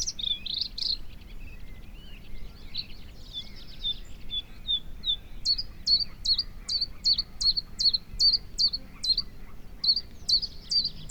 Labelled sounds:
Bluethroat (Luscinia svecica)
- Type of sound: song